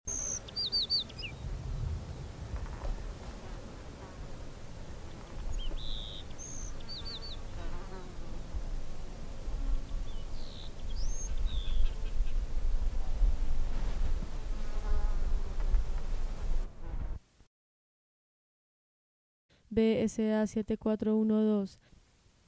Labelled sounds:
Grass Wren (Cistothorus platensis)
- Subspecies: platensis